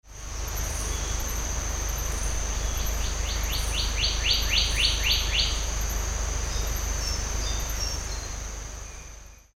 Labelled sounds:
Sclater's Whistler (Pachycephala soror)
- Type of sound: song
- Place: Baia River headwaters, Southern Highlands Province, Papua New Guinea
- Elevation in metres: 1370
- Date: 2008-02-10 14:30